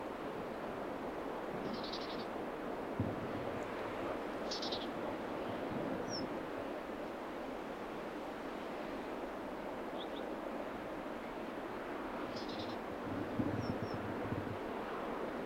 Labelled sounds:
Lesser Whitethroat (Curruca curruca)
- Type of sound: call
- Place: East Riding of Yorkshire, England, United Kingdom
- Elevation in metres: 10
- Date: 2014-11-13 12:30
- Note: Presumed halimodendri bird